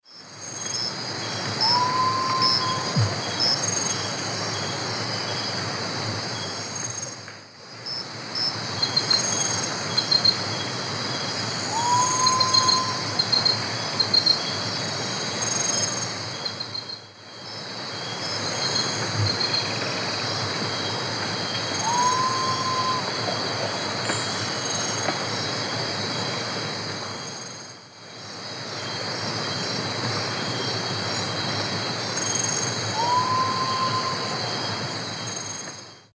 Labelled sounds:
Common Potoo (Nyctibius griseus)
- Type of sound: call
- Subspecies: panamensis
- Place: Esmeraldas: Playa de Oro, foothill zone ca. 7 km E of village, Río Santiago, Ecuador
- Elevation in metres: 200
- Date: 1999-07-25